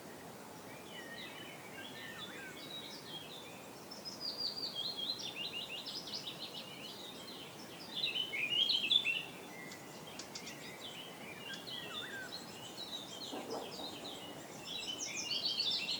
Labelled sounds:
Willow Warbler (Phylloscopus trochilus)
- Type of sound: song